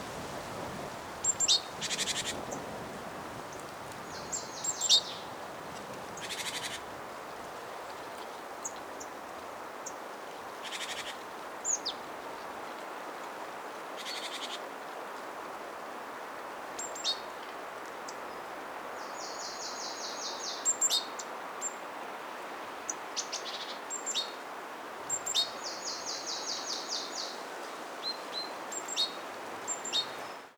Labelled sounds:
Great Tit (Parus major)